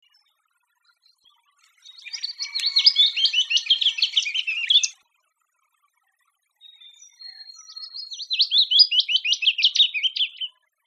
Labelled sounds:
Willow Warbler (Phylloscopus trochilus)
- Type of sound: song
- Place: Berlare, East Flanders, Flemish Region, Belgium
- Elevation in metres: 0
- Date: 2006-06-15 17:00